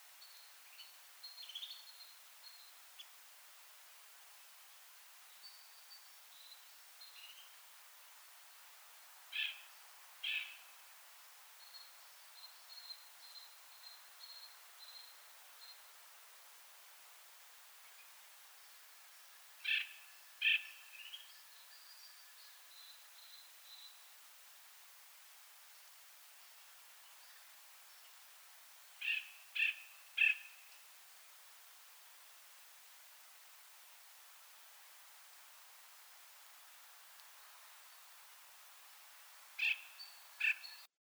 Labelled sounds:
White-breasted Nuthatch (Sitta carolinensis)
- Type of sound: call